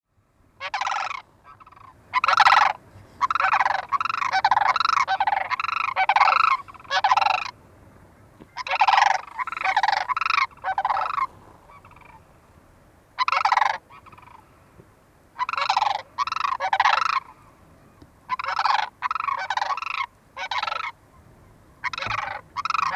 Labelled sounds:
Sandhill Crane (Antigone canadensis)
- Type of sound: alarm call, duet
- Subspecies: canadensis
- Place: Laguna Kayngypilgyn, Beringovsky, Chukotka Autonomous Okrug, Russian Federation
- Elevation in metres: 0
- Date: 2019-06-19 13:00